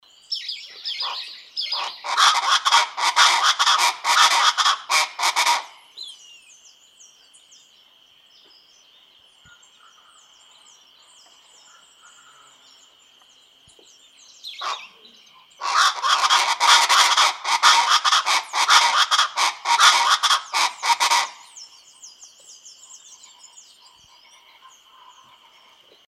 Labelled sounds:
Colombian Chachalaca (Ortalis columbiana)
- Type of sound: song
- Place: RNA Arrierito Anioqueño, Colombia
- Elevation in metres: 1600
- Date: 2013-03-20